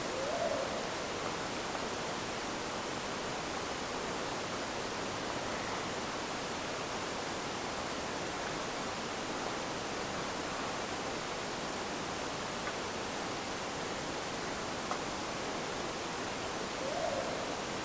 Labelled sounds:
African Wood Owl (Strix woodfordii)
- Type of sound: call
- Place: Dibililo camp, Mafwemiro forest, Mpwapwa, Dodoma Region, Tanzania
- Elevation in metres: 1972
- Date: 2019-06-10 03:42